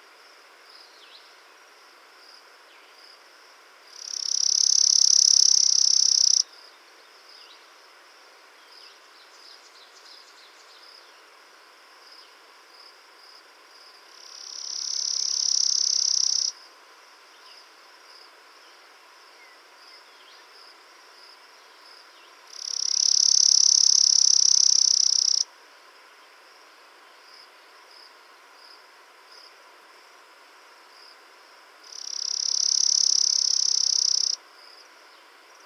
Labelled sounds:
Chipping Sparrow (Spizella passerina)
- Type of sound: call